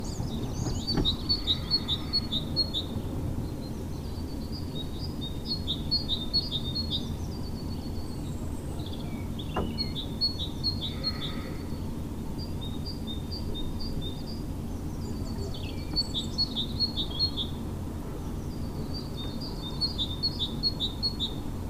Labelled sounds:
Great Tit (Parus major)
- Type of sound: call
- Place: Loosbroek, Bernheze, Noord-Brabant, Netherlands
- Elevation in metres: 10
- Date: 2021-05-02 07:36